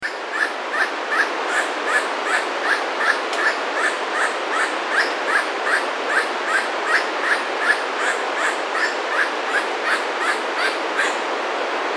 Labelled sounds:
Groove-billed Toucanet (Aulacorhynchus sulcatus)
- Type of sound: song
- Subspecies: calorhynchus
- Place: Barinas, San Isidro Tunnel Road, Venezuela
- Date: 2007-01-13 11:50
- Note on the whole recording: noisy waterfall in the background